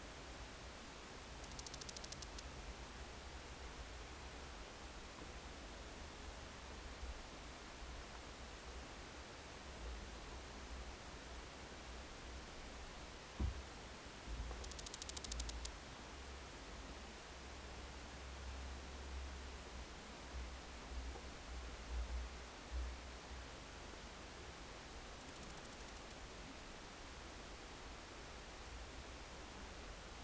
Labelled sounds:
Andros Bright Bush-cricket (Poecilimon klausgerhardi)
- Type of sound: calling song